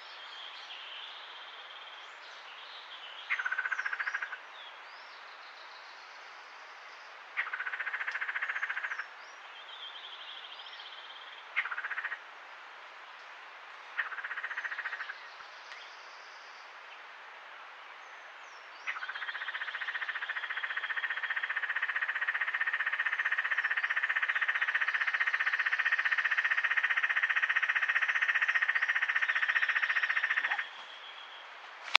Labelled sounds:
Red-fronted Coua (Coua reynaudii)
- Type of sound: Call